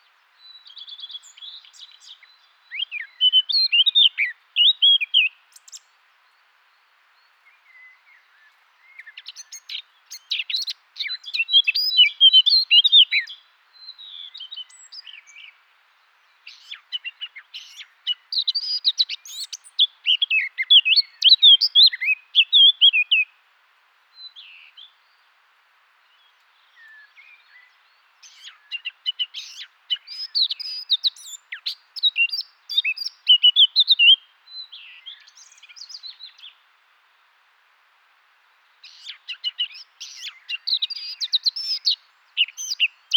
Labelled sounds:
Eurasian Blackcap (Sylvia atricapilla)
- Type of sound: song